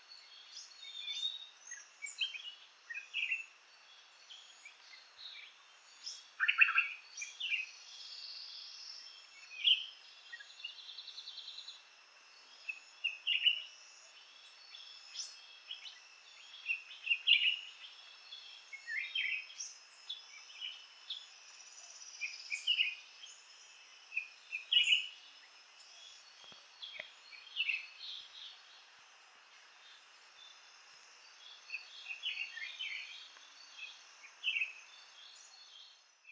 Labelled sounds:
Stripe-throated Bulbul (Pycnonotus finlaysoni)